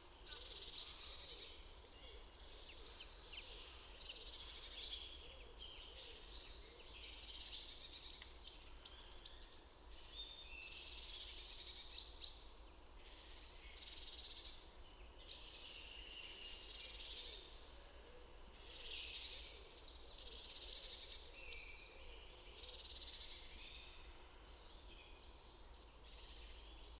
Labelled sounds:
Eurasian Blue Tit (Cyanistes caeruleus)
- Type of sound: song